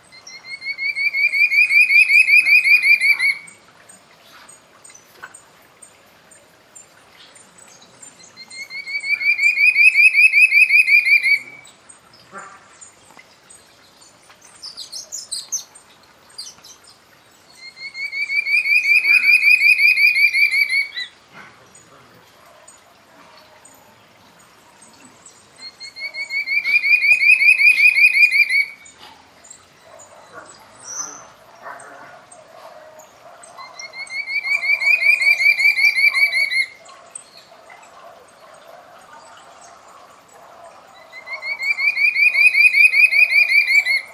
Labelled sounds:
Red-billed Scythebill (Campylorhamphus trochilirostris)
- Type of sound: song